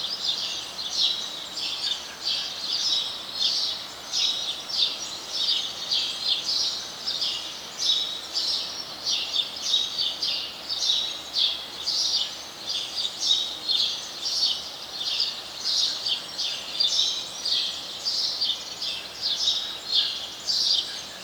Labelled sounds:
House Sparrow (Passer domesticus)
- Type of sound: call